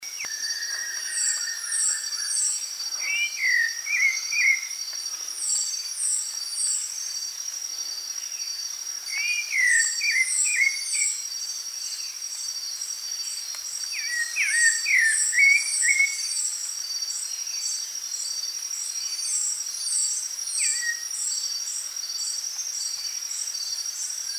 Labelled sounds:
Pale-breasted Thrush (Turdus leucomelas)
- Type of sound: song
- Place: Altos, Piaui, Brazil
- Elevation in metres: 220
- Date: 1998-03-08 05:55